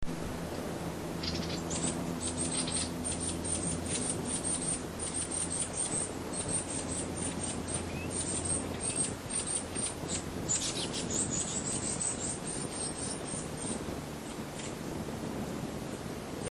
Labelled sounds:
Peruvian Wren (Cinnycerthia peruana)
- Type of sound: begging?
- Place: Paty Trail, Huanuco, Peru
- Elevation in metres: 2460
- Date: 2006-06-04 13:34
- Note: Fledged chicks calling